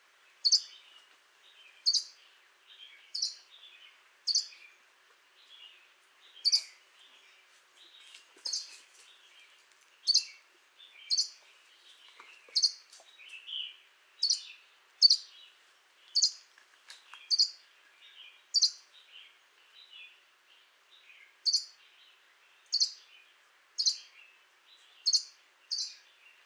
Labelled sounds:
Alström's Warbler (Phylloscopus soror)
- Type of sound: call
- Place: Nam Shan Tung, Sai Kung, Hong Kong, China
- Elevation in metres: 100
- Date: 2021-12-11 09:00
- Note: Evergreen broadleaf secondary forest. Normalised, 6dB NR, 12dB HP 1kHz. Same sound file as XC745412 with different editing